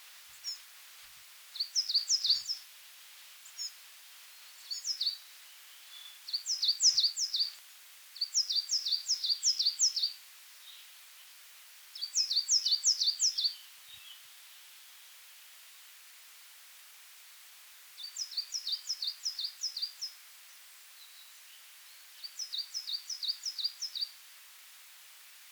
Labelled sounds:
Coal Tit (Periparus ater)
- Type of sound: song